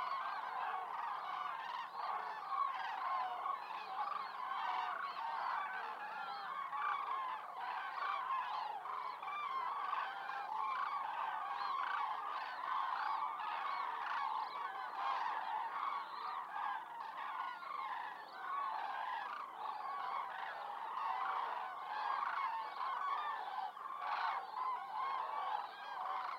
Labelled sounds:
Common Crane (Grus grus)